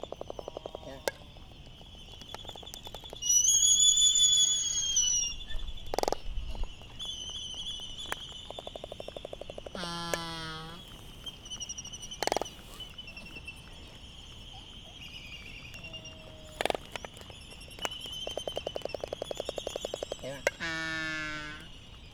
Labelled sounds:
Laysan Albatross (Phoebastria immutabilis)